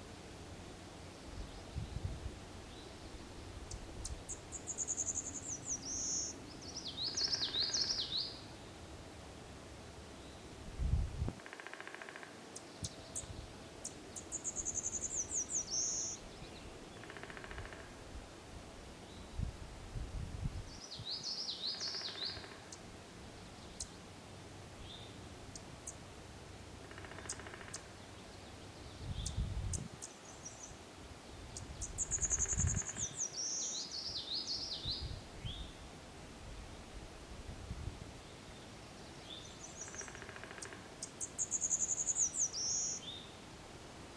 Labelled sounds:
Golden-winged Warbler (Vermivora chrysoptera)
- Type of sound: song